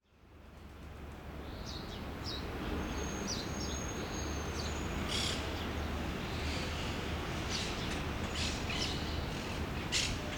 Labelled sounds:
Monk Parakeet (Myiopsitta monachus)
- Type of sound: call, flight call
- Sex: female, male
- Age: adult
- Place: Costa del Sol (near Fuengirola), Málaga, Andalusia, Spain
- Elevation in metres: 10
- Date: 2023-02-18 08:00
- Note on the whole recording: Group feeding in a suburban park